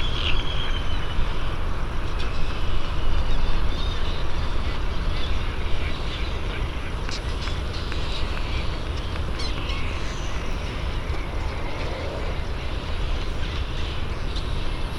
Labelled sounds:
Bonin Petrel (Pterodroma hypoleuca)